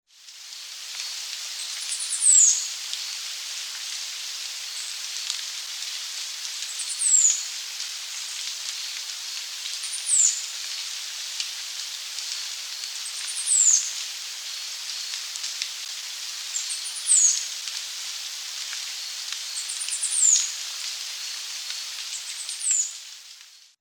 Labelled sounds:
Montane Woodcreeper (Lepidocolaptes lacrymiger)
- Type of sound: call, subsong
- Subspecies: aequatorialis
- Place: Napo: 'Cabañas San Isidro', 1-2 km SW Cosanga, Ecuador
- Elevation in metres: 2000